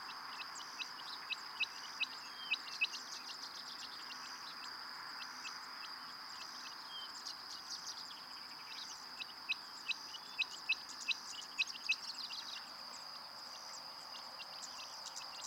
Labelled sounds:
Harlequin Quail (Coturnix delegorguei)
- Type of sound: song